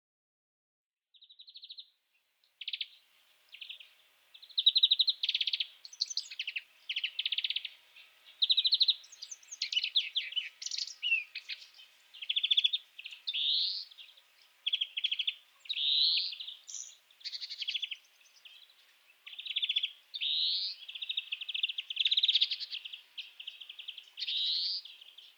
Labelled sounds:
European Greenfinch (Chloris chloris)
- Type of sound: song
- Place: Ringsaker, Hedmark, Norway
- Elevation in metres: 150
- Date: 2014-02-25 15:30